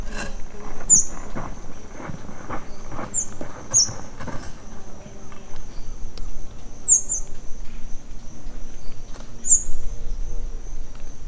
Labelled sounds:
Red-legged Honeycreeper (Cyanerpes cyaneus)
- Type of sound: song
- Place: c30 km N of Guayaramerin, Beni, BO, Bolivia
- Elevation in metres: 150
- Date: 2005-10-15 06:32
- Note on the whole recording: Habitat: Short stature dry forest. Weather: Overcast. Perch height: 10m. Distance to observer: 15m. Id-ed by: Voice+Sight. Sex of main vocalizer: F. Number vocalizing: 1